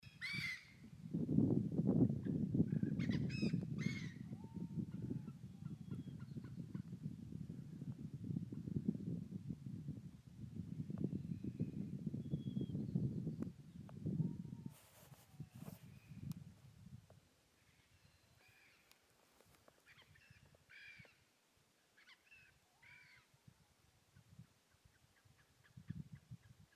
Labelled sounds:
White-tailed Ptarmigan (Lagopus leucura)
- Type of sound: song
- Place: S Rim of Crazy Woman Gulch, La Plata County, Colorado, United States
- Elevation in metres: 3600
- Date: 2014-07-03 05:12
- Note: Some wind noise. Several birds flying around half hour before sunrise, one lighted a few feet from me before I started a bird survey. Recorded with iPhone